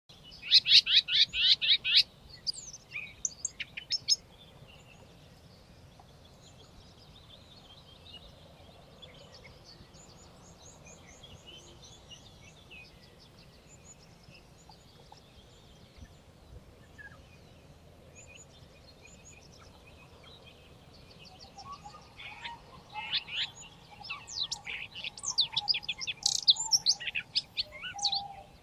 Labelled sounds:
Common Whitethroat (Curruca communis)
- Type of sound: call, song
- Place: Oder-Spree (near Storkow (Mark)), Brandenburg, Germany
- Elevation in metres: 40
- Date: 2018-04-23 06:09